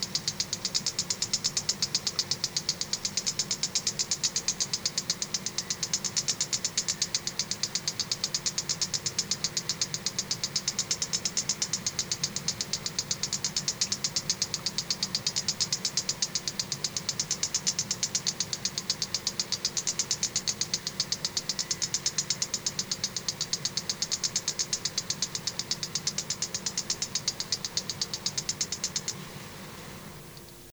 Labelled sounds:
Wren-like Rushbird (Phleocryptes melanops)
- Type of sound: song